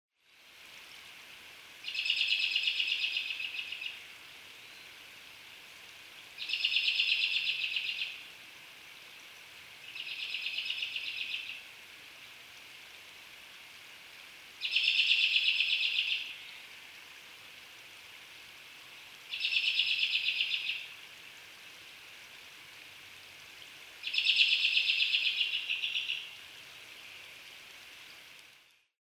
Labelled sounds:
American Robin (Turdus migratorius)
- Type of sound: call
- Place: Baxter's Hollow, Sauk County, Wisconsin, United States
- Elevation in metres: 340
- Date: 2011-05-17 18:03